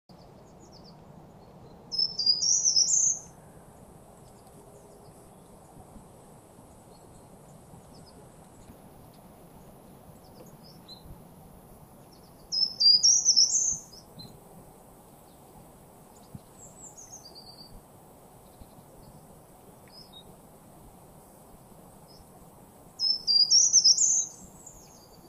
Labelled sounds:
Short-toed Treecreeper (Certhia brachydactyla)
- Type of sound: song
- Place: Dahme-Spreewald (near Königs Wusterhausen), Brandenburg, Germany
- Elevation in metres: 40
- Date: 2018-02-15 07:32